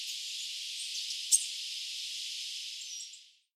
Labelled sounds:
Guira Tanager (Hemithraupis guira)
- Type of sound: call
- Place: Mindo, Pichincha, Ecuador
- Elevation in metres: 1200
- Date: 2015-03-19 09:00